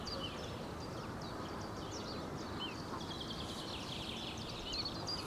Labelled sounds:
Little Ringed Plover (Charadrius dubius)
- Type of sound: flight call
- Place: Wijk bij Duurstede, Wijk bij Duurstede, Utrecht, Netherlands
- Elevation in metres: 4
- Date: 2020-03-28 08:07
- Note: Olympus LS12, 2 Primo EM172 mics. Migrating bird, flight call